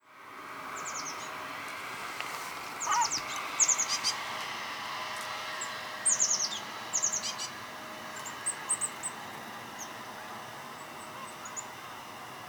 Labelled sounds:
Eurasian Blue Tit (Cyanistes caeruleus)
- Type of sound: call
- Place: Iles du Frioul, Marseille, Bouches-du-Rhône, Provence-Alpes-Côte d'Azur, France
- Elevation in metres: 10
- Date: 2015-10-17 10:10
- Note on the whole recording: Three birds feeding in small trees during a migration stop-over. High pass filter (1000Hz, 6dB)